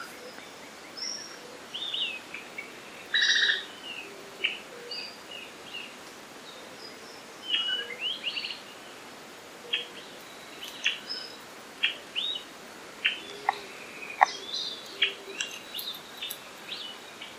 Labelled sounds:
Rusty-fronted Tody-Flycatcher (Poecilotriccus latirostris)